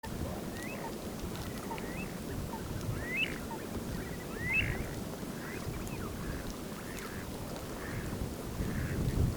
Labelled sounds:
Falcated Duck (Mareca falcata)
- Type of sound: call
- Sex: male
- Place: Sibirtsevo, Chernigovskiy rayon, Primorskiy kray, Russian Federation
- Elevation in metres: 70
- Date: 2015-04-24 22:30